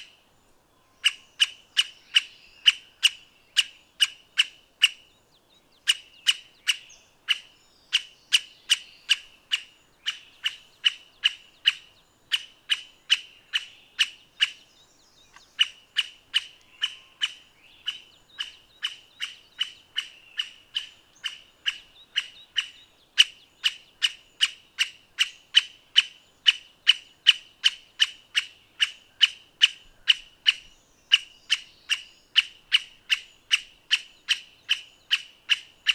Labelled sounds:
Himalayan Woodpecker (Dendrocopos himalayensis)